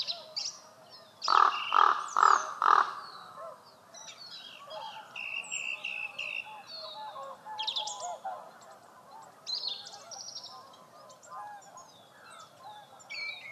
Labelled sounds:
Northern Raven (Corvus corax)
- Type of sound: call